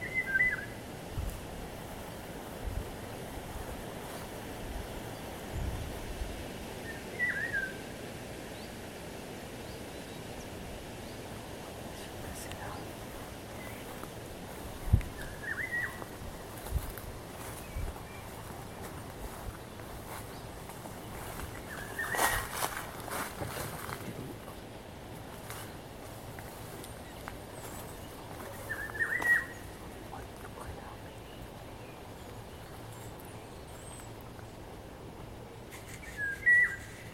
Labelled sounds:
Eurasian Golden Oriole (Oriolus oriolus)
- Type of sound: song